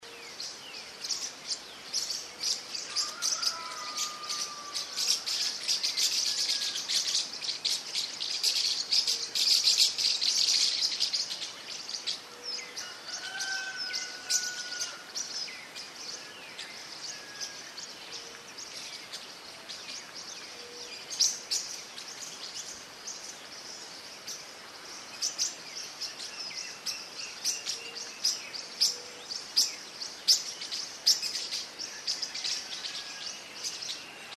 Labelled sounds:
Pacific Parrotlet (Forpus coelestis)
- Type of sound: flight call
- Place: Carretera Limón - La Victoria, Macará, Loja, Ecuador
- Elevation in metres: 700
- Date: 2011-11-18 10:00